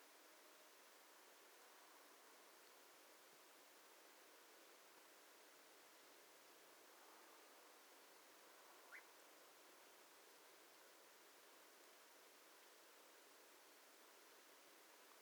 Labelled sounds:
Hazel Grouse (Tetrastes bonasia)